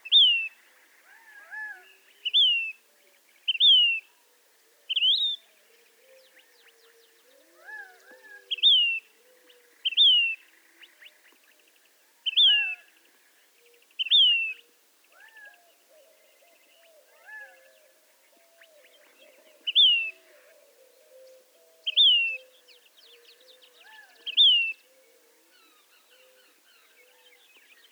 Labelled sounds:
Say's Phoebe (Sayornis saya)
- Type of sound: song